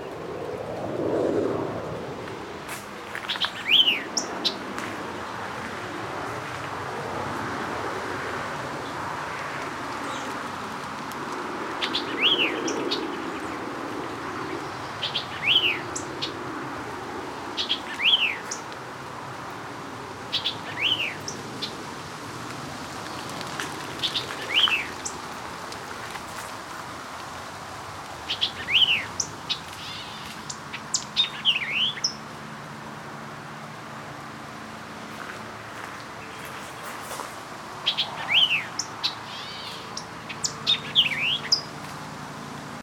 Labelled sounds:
White-eyed Vireo (Vireo griseus)
- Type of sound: song